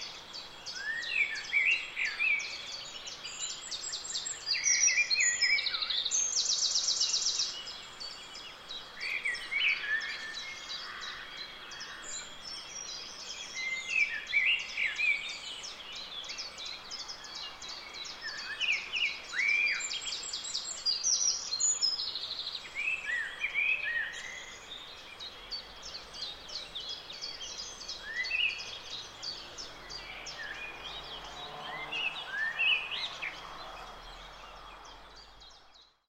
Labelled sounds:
Common Blackbird (Turdus merula)
- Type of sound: song